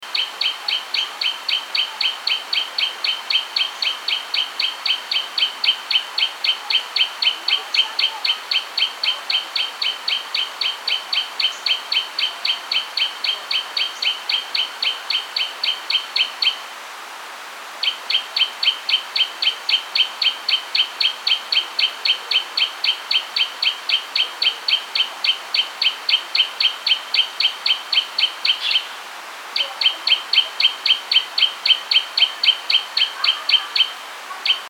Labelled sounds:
Common Tailorbird (Orthotomus sutorius)
- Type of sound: song
- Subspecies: longicauda
- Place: Fuzhou Forest Park, Fuzhou, Fujian Province, China
- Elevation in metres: 70
- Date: 2016-05-13 09:19